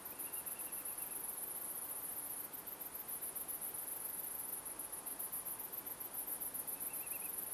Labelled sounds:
Eurasian Whimbrel (Numenius phaeopus)
- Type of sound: nocturnal flight call
- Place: Lokeren, Oost-Vlaanderen, Vlaanderen, Belgium
- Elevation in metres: 10
- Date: 2020-07-16 23:55